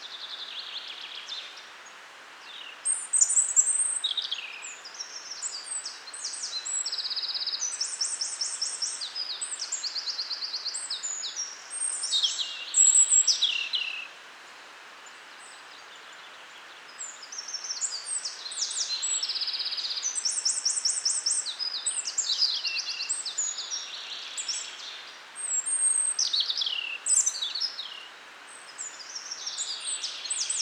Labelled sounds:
Eurasian Wren (Troglodytes troglodytes)
- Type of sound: song